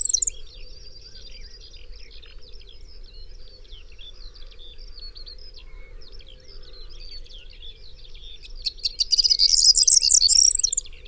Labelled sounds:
Corn Bunting (Emberiza calandra)
- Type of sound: song